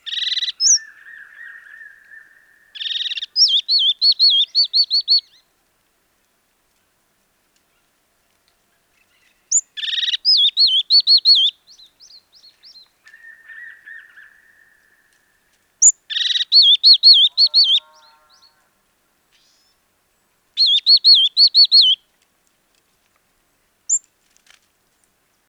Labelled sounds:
Masked Gnatcatcher (Polioptila dumicola)
- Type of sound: song